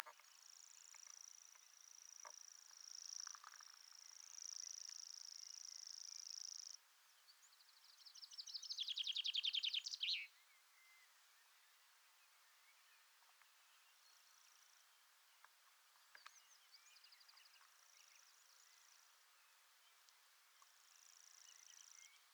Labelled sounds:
Common Grasshopper Warbler (Locustella naevia)
- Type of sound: song
- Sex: male
- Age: adult
- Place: Plounéour-Ménez, Finistère, Bretagne, France
- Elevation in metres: 340
- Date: 2020-06-25 20:30